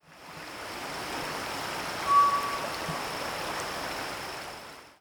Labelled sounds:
Grey Tinamou (Tinamus tao)
- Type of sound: song
- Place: Florida, Santa Cruz, Bolivia
- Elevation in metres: 1100
- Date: 2015-08-27 18:00